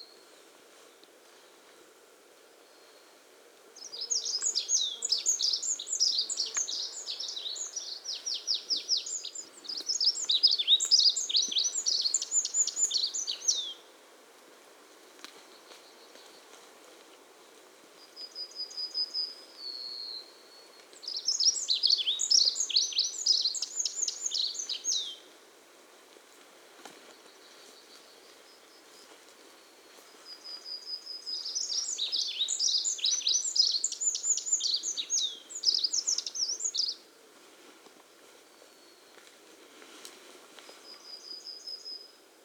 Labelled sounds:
Olive-backed Pipit (Anthus hodgsoni)
- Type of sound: song